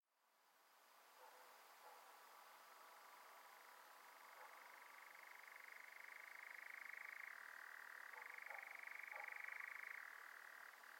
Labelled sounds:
European Nightjar (Caprimulgus europaeus)
- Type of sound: song
- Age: adult
- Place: Ribeira de Pena e Santo Aleixo de Além-Tâmega (near Ribeira de Pena), Ribeira de Pena, Vila Real, Portugal
- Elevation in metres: 460
- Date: 2021-06-09 00:30